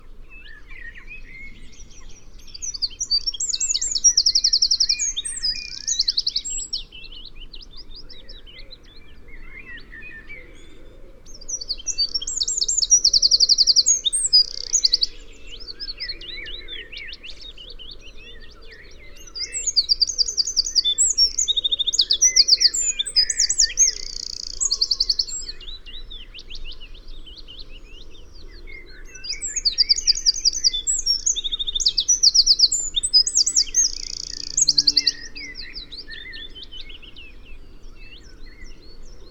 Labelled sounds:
Eurasian Wren (Troglodytes troglodytes)
- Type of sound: song
- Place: Ryedale District (near Helperthorpe), North Yorkshire, England, United Kingdom
- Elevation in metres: 80
- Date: 2010-05-30 06:45